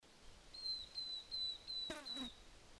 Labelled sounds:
Northern Beardless Tyrannulet (Camptostoma imberbe)
- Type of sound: call
- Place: Guadalupe Canyon, Peloncillo Mountains, Cochise County, Arizona, United States
- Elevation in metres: 1200
- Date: 2011-08-07 10:45